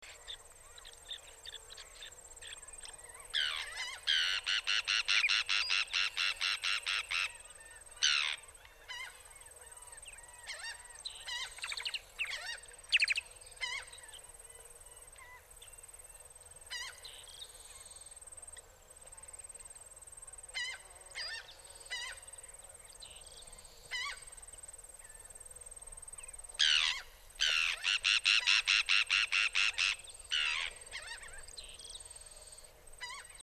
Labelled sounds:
Forster's Tern (Sterna forsteri)
- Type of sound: call
- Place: Brigantine National Wildlife Refuge, NJ, United States
- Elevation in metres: 0
- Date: 2012-07-22 12:00